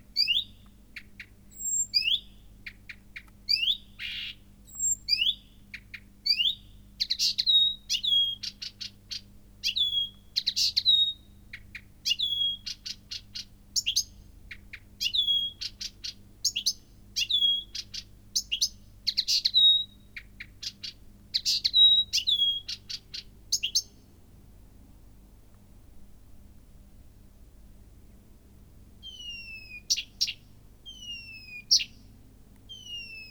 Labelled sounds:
Blyth's Reed Warbler (Acrocephalus dumetorum)